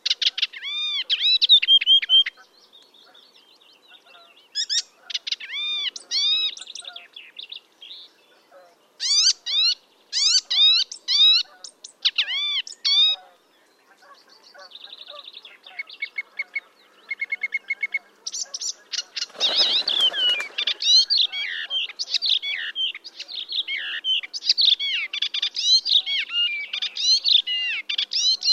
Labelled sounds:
Icterine Warbler (Hippolais icterina)
- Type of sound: song